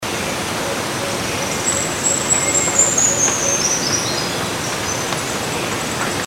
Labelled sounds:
Rufous Fantail (Rhipidura rufifrons)
- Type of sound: song
- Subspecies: russata
- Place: lower Baranaigasi Ridge, Makira, Solomon Islands
- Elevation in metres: 350
- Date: 2006-12-09 06:05